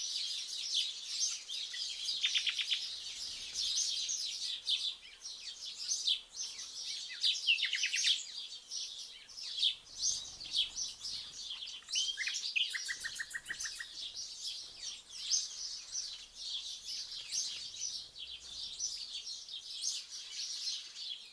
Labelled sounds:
House Sparrow (Passer domesticus)